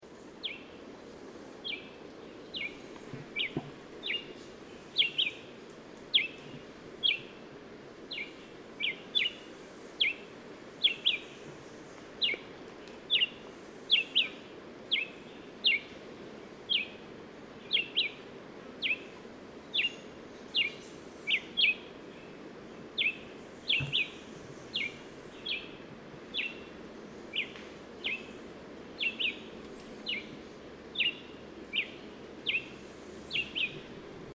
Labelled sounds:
Black-whiskered Vireo (Vireo altiloquus)
- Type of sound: song
- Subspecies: barbadensis
- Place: Dunscombe, Saint Thomas, Barbados
- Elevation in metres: 260
- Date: 2019-08-25 13:00